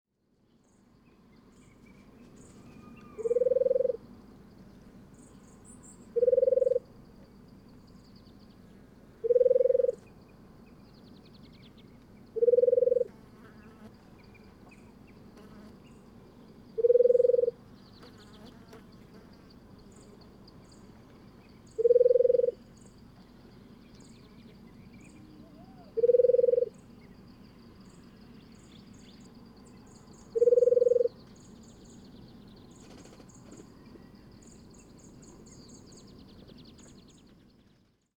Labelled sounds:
Madagascar Hoopoe (Upupa marginata)
- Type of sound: song
- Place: Anakao Ocean Lodge, Madagascar
- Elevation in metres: 10
- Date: 2015-11-06 06:20